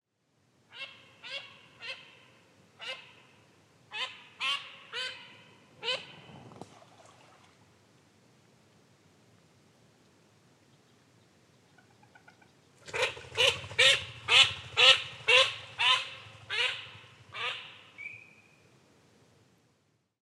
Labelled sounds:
Eurasian Teal (Anas crecca)
- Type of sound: call, wing flutter
- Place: Kråkenvägen, Nordmaling Municipality, Västerbotten County, Sweden
- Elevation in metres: 10
- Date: 2023-05-07 21:00